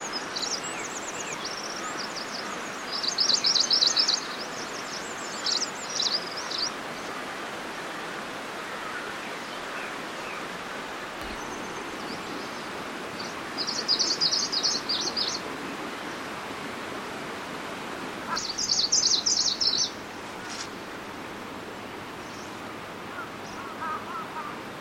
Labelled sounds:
Greenish Warbler (Phylloscopus trochiloides)
- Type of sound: song
- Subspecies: obscuratus
- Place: Bei Zha Forest Reserve, Qinghai, China
- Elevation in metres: 4000
- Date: 2014-07-08 08:30